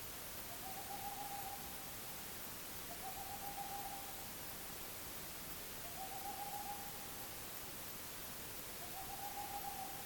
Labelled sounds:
Boreal Owl (Aegolius funereus)
- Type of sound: song